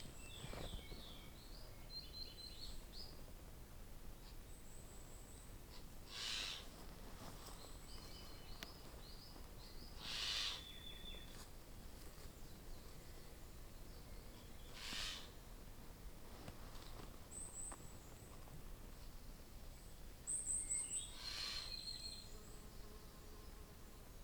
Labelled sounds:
Lidth's Jay (Garrulus lidthi)
- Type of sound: call
- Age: adult
- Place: Mt Yuwan Junction, Amami, Japan
- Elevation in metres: 400
- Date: 2023-05-21 17:00
- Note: Scolds from a skulking Lidth's Jay